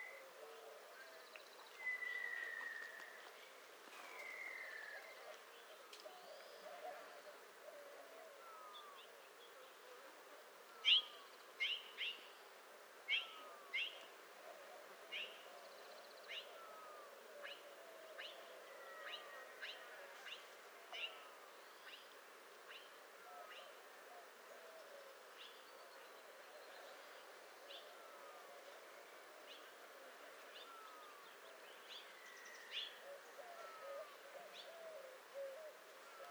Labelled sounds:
Montezuma Quail (Cyrtonyx montezumae)